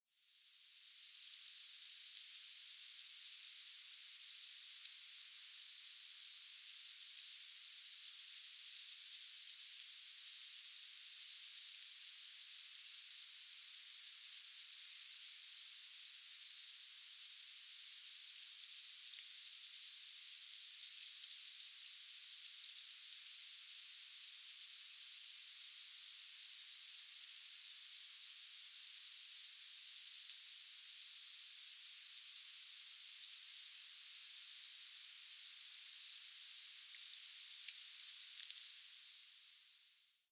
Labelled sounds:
Golden-crowned Kinglet (Regulus satrapa)
- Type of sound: call
- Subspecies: olivaceus
- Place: Salt Creek Recreation Area, Port Angeles, Clallam County, Washington, United States
- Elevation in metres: 10
- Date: 2021-10-01 17:59